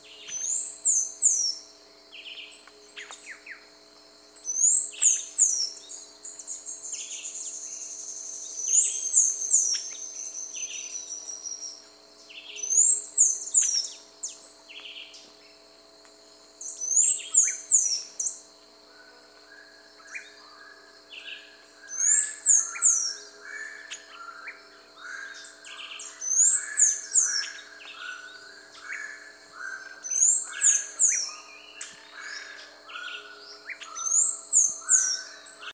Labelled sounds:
Half-collared Sparrow (Arremon semitorquatus)
- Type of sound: song